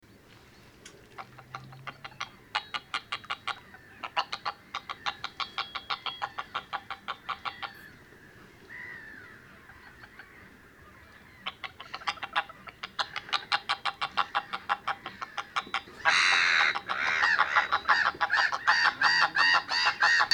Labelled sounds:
Greylag Goose (Anser anser)
- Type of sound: anxiety call
- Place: Hornborgarsjön, Västergötland, Sweden
- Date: 2012-04-16 15:11